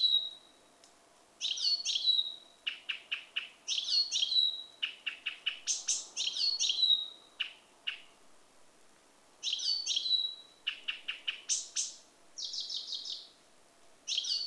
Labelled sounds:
Blyth's Reed Warbler (Acrocephalus dumetorum)